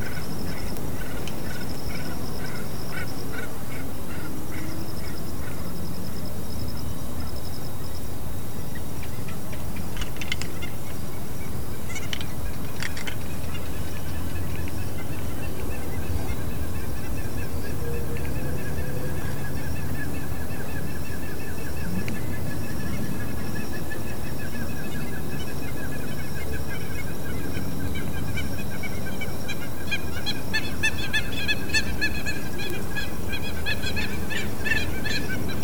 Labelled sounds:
Double-striped Thick-knee (Burhinus bistriatus)
- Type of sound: call